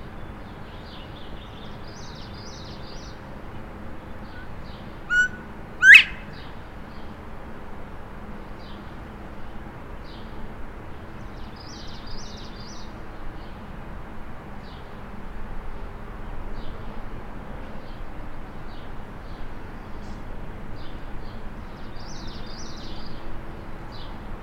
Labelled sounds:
Northern Bobwhite (Colinus virginianus)
- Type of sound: song